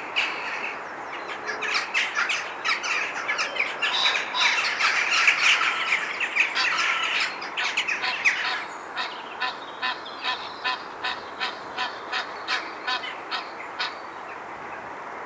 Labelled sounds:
Egyptian Goose (Alopochen aegyptiaca)